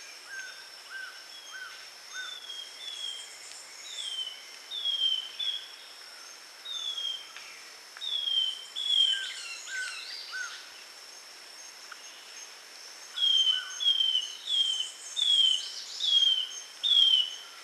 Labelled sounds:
Alagoas Antwren (Myrmotherula snowi)